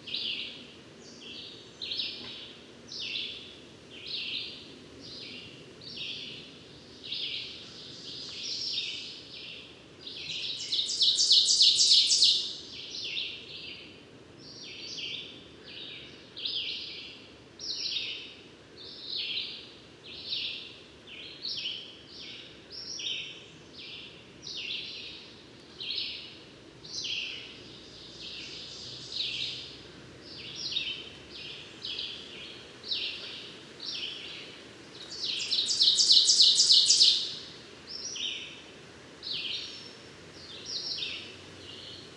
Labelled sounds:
Ovenbird (Seiurus aurocapilla)